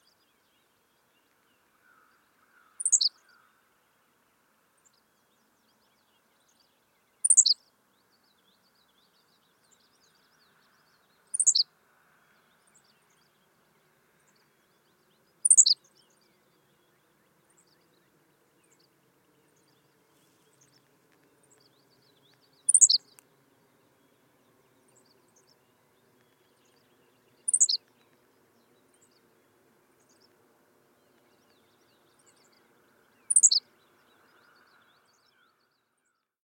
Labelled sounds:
Henslow's Sparrow (Centronyx henslowii)
- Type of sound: song